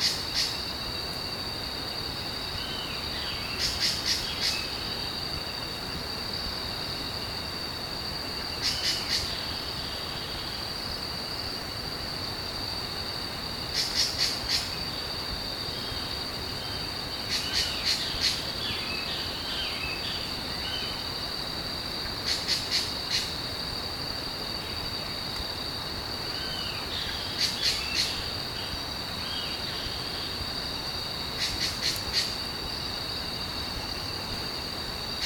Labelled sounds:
Pale-breasted Thrush (Turdus leucomelas)